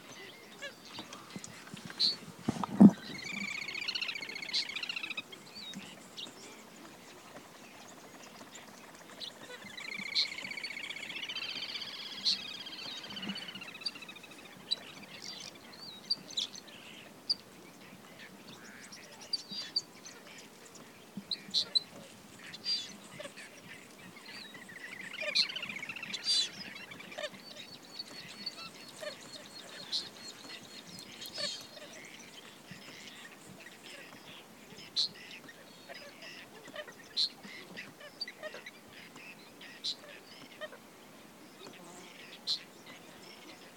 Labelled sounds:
Little Grebe (Tachybaptus ruficollis)
- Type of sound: call